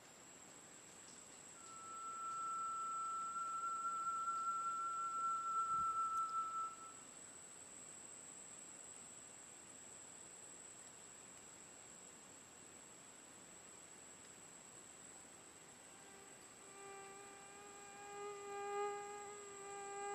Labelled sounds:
Brazilian Tinamou (Crypturellus strigulosus)
- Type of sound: song
- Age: adult
- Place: Trilha da castanheira - FLONA de Carajás, Brazil
- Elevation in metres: 700
- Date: 2023-09-08 15:38
- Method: in the hand